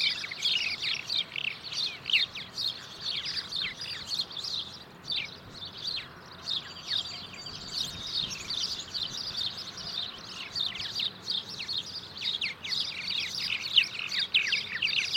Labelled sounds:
Purple Martin (Progne subis)